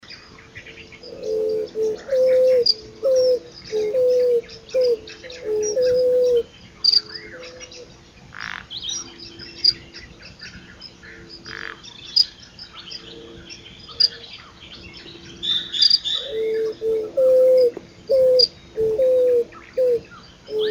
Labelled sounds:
West Peruvian Dove (Zenaida meloda)
- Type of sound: call
- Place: Refugio de Vida Silvestre Laquipampa, Peru
- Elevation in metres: 300
- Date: 2008-07-12 8:00